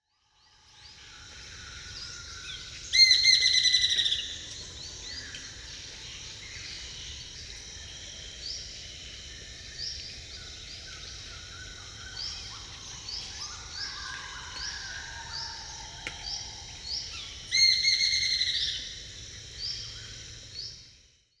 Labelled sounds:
Besra (Accipiter virgatus)
- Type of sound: song
- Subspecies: affinis
- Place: Phu Khieo Wildlife Sanctuary, Thailand
- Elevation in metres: 850
- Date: 2017-12-06 09:00